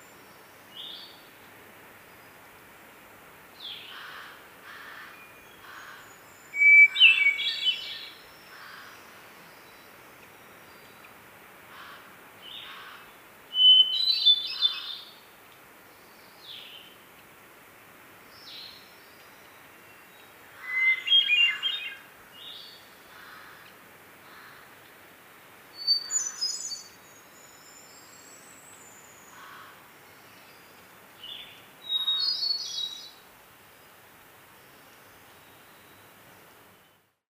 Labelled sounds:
Hermit Thrush (Catharus guttatus)
- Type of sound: song